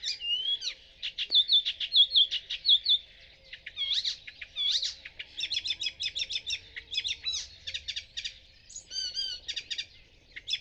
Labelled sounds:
Icterine Warbler (Hippolais icterina)
- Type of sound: song